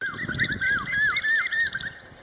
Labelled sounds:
Asian Koel (Eudynamys scolopaceus)
- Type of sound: duet, song
- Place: Punit Van, Gandhinagar, Gujarat, India
- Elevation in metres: 70
- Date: 2022-05-15 09:00